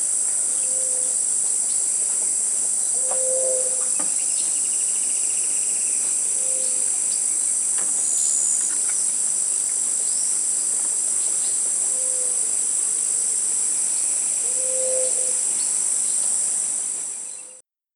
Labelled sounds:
Grey-fronted Dove (Leptotila rufaxilla)
- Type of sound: song